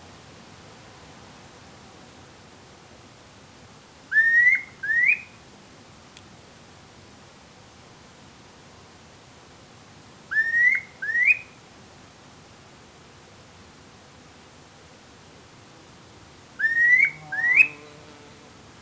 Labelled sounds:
Santa Marta Antpitta (Grallaria bangsi)
- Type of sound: song